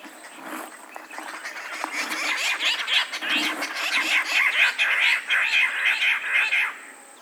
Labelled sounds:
Brown Babbler (Turdoides plebejus)
- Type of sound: call
- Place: Coagri, Quinhámel, Biombo, Guinea-Bissau
- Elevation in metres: 10
- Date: 2019-03-13 18:00